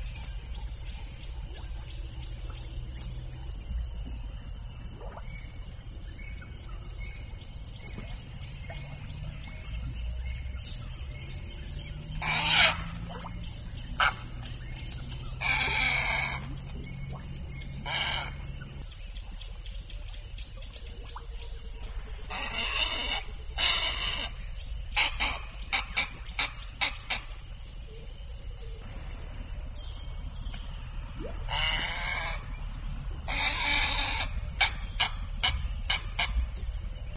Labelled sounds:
Grey Heron (Ardea cinerea)
- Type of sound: call